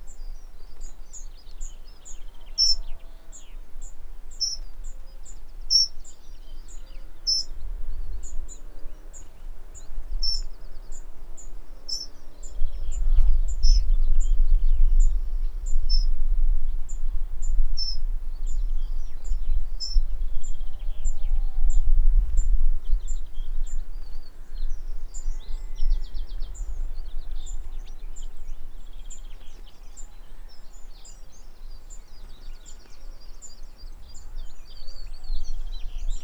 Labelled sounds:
Dunnock (Prunella modularis)
- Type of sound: call